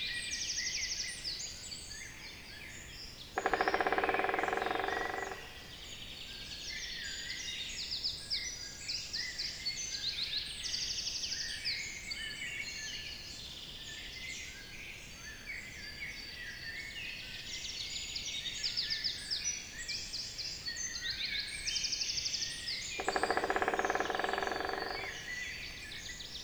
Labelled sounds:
White-backed Woodpecker (Dendrocopos leucotos)
- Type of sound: drumming